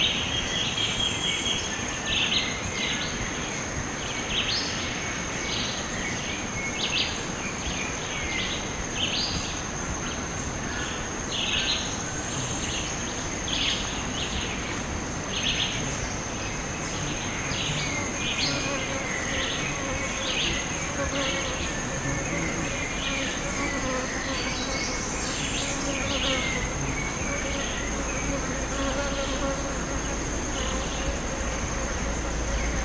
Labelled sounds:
Chivi Vireo (Vireo chivi)
- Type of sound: song